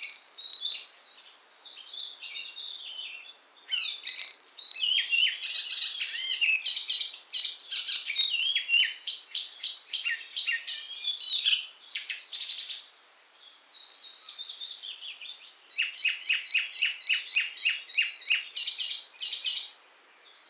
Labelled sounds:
Icterine Warbler (Hippolais icterina)